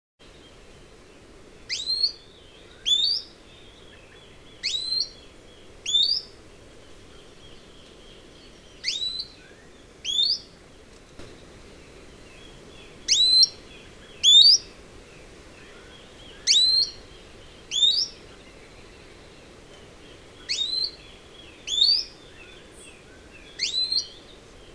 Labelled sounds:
Ochre-cheeked Spinetail (Synallaxis scutata)
- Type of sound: call, song
- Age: adult
- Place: Serra do Arrepio, Brazil
- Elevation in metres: 950
- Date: 2020-08-06 07:30